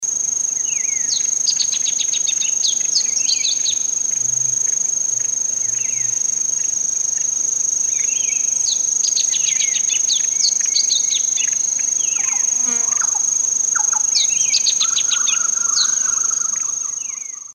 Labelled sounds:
Southern Yellowthroat (Geothlypis velata)
- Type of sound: song
- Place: Reserva Natural da Vale - Linhares, Espirito Santo, Brazil
- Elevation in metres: 40
- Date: 2001-01-15 08:00
- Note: Marsh in lowland forest. Male